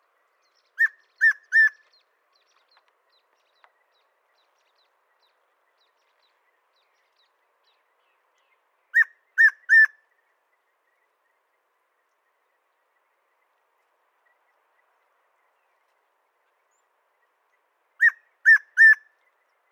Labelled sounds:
Tawny Antpitta (Grallaria quitensis)
- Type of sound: song
- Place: Nevado del Ruiz, Colombia
- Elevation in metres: 4100
- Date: 2016-12-31 07:30